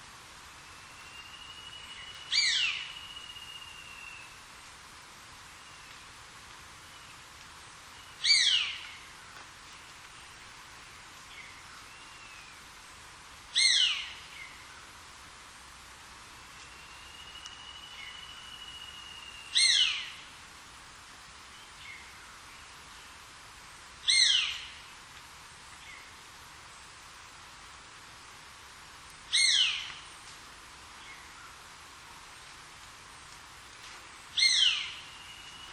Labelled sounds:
Crane Hawk (Geranospiza caerulescens)
- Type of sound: alarm call
- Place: Ubatuba, Ubatuba, São Paulo, Brazil
- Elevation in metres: 80
- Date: 2016-10-06 10:13
- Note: Subi uma encosta à beira mar para registrar um bando de Elanoides forficatus , e no meio do caminho ouvi um assovio desconhecido . Pensei se tratar do chamado do macho de Mackenziana severa , e por isso nem me importei muito com o tal som . Porém, sem que eu esperasse , pousou à 30 metros de mim um adulto de Geranospiza caerulescens , e logo depois um jovem , e só depois percebi que era o jovem quem assobiava daquela maneira ! Com a minha aproximação um pouco barulhenta , devido os galhos secos na serrapilheira (que quebravam com minhas pisadas), o adulto desconfiado e querendo defender sua prole, logo começou à vocalizar . Foi quando parei para fazer este registro . Era um dia nublado , com poucas aparições do sol